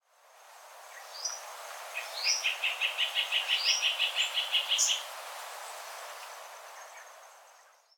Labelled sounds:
Pied Triller (Lalage nigra)
- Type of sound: call
- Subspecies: nigra
- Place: Mataking Island, Sabah, Malaysia
- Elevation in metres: 10
- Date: 2023-09-21 13:30